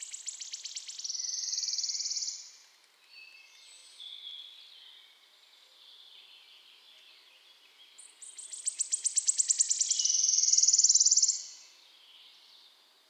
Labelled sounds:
Wood Warbler (Phylloscopus sibilatrix)
- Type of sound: song